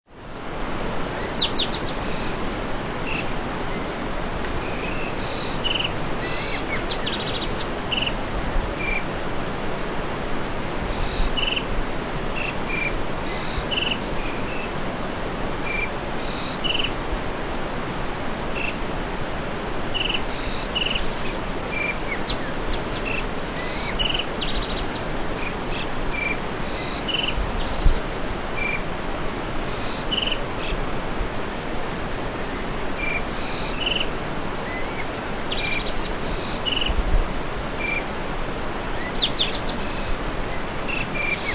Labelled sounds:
Bronze-green Euphonia (Euphonia mesochrysa)
- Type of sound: song
- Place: San Pedro, Manu Road, Cusco, Peru
- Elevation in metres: 1350
- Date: 2010-07-02 15:10
- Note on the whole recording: 3 birds present, a male loudest in recording